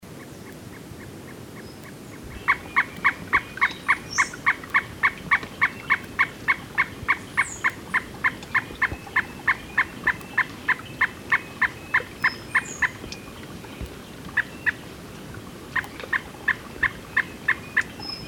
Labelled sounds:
Blackish Tapaculo (Scytalopus latrans)
- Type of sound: song
- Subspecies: subcinereus
- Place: Azuay: Sural 8 km SW Molleturo, Ecuador
- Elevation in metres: 2650
- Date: 1991-03-04 08:30